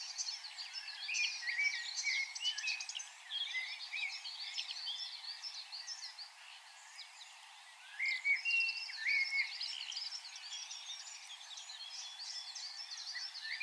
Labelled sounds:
Common Blackbird (Turdus merula)
- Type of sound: song